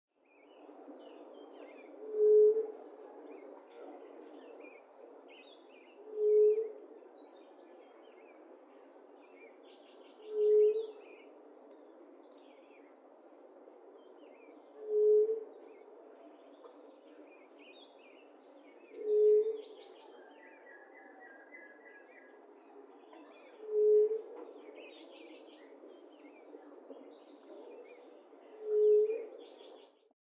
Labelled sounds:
Pallid Dove (Leptotila pallida)
- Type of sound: song
- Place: Mindo, Pichincha, Ecuador
- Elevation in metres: 1200
- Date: 2013-12-05 07:22